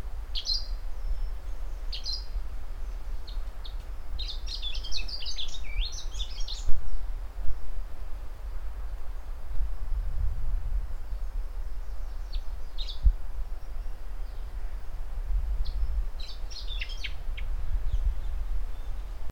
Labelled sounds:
African Blue Flycatcher (Elminia longicauda)
- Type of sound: call